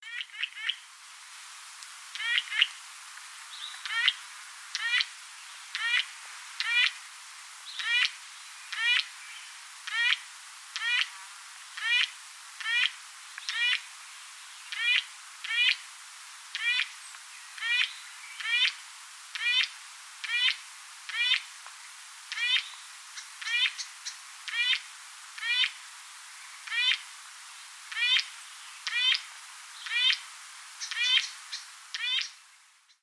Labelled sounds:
Green-backed Camaroptera (Camaroptera brachyura)
- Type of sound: call
- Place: Port Alfred, Eastern Cape, South Africa
- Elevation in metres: 0
- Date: 2016-07-07 10:11